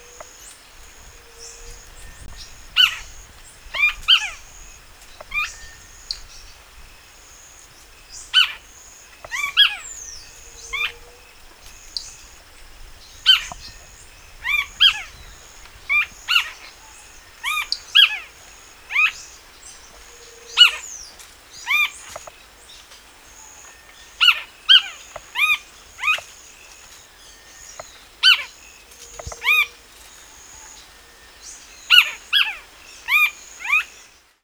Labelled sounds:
Plain-crowned Spinetail (Synallaxis gujanensis)
- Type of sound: song